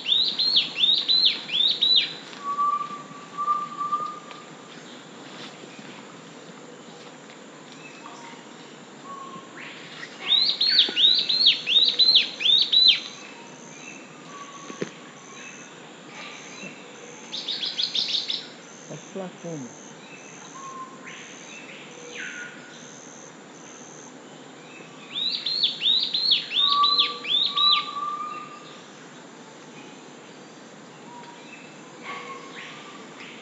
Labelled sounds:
Dot-backed Antbird (Hylophylax punctulatus)
- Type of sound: song